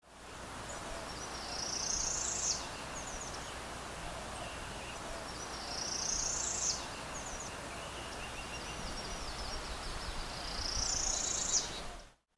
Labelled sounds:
Northern Parula (Setophaga americana)
- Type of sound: song
- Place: Garner St Pk, Uvalde Co., TX, United States